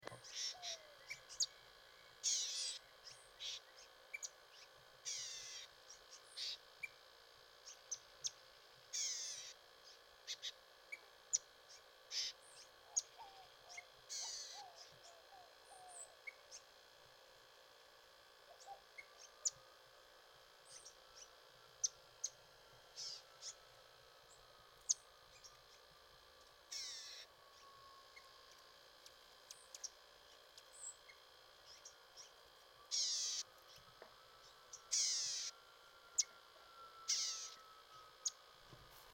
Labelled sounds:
White-lored Gnatcatcher (Polioptila albiloris)
- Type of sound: alarm call, call
- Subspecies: vanrossemi
- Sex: male
- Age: adult
- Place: Xuchapa, Izúcar de Matamoros, Puebla, Mexico
- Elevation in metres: 1400
- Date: 2021-12-14 11:00